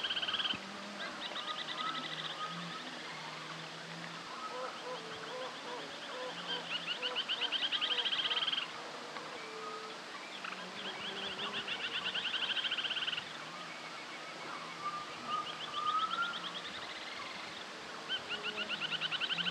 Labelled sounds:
Cinereous-breasted Spinetail (Synallaxis hypospodia)